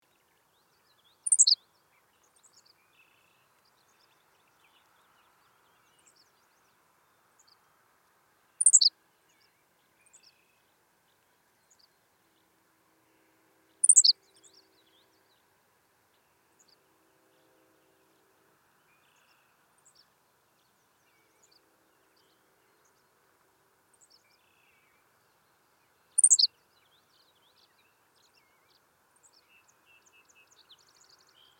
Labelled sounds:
Henslow's Sparrow (Centronyx henslowii)
- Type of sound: song
- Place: Richardson Nature Center, Hennepin, Minnesota, United States
- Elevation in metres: 260
- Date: 2013-05-24 06:02
- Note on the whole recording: Same bird as XC134745. Recorded with homemade parabolic reflector. Filtered lightly